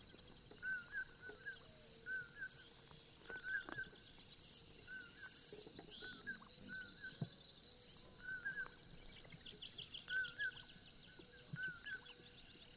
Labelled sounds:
Common Poorwill (Phalaenoptilus nuttallii)